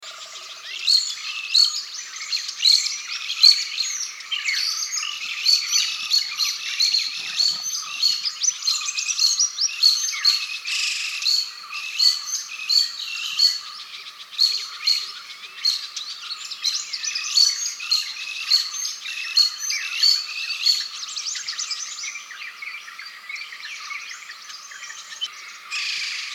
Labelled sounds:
Rufous Babbler (Argya subrufa)
- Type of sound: call
- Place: Thattekad Bird Sanctuary nr Periyar River, Ernakulam, Kerala, India
- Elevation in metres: 60
- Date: 2016-02-02 08:13